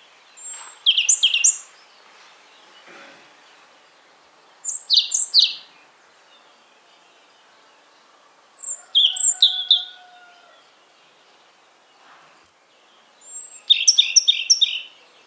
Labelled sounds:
European Robin (Erithacus rubecula)
- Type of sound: song